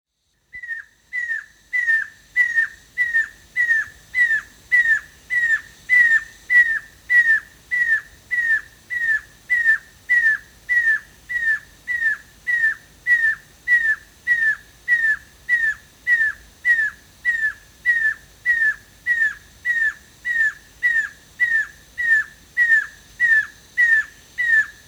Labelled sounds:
Black-throated Wren-Babbler (Turdinus atrigularis)
- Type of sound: song
- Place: Danum Valley, Sabah, Borneo, Malaysia
- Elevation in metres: 240